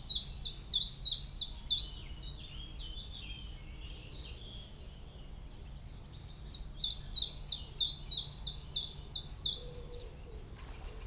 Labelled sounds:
Common Chiffchaff (Phylloscopus collybita)
- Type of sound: song